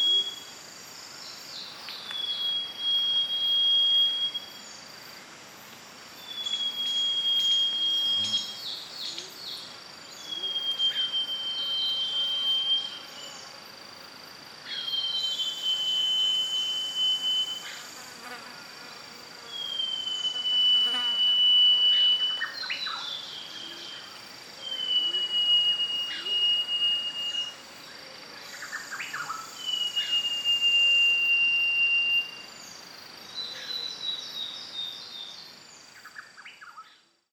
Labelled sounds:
Papuan Scrub Robin (Drymodes beccarii)
- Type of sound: song